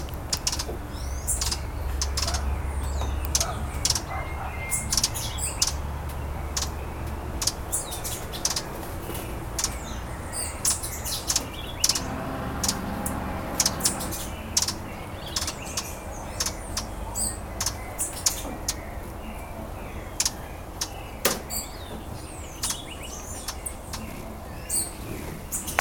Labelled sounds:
Rufous-tailed Hummingbird (Amazilia tzacatl)
- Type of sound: call
- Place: Cope's Place Near Guapiles, Costa Rica
- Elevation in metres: 50
- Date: 2018-03-13 12:00